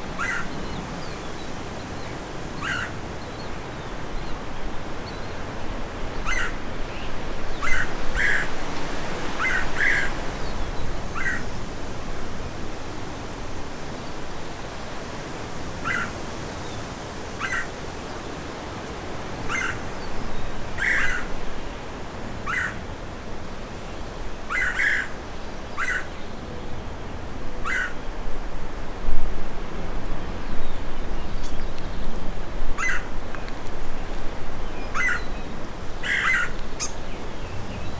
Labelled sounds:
Red-headed Woodpecker (Melanerpes erythrocephalus)
- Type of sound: call